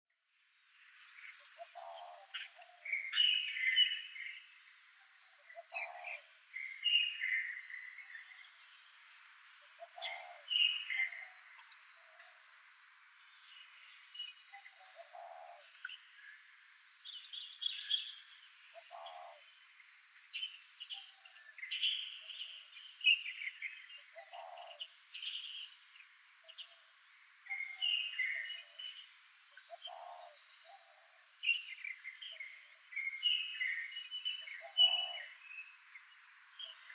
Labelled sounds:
Eyebrowed Thrush (Turdus obscurus)
- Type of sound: call
- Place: Tianlin Community, Shanghai, China
- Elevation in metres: 10
- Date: 2022-05-06 07:00